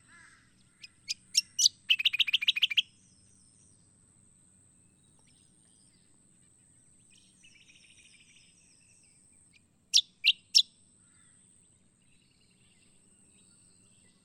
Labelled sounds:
Brown Honeyeater (Lichmera indistincta)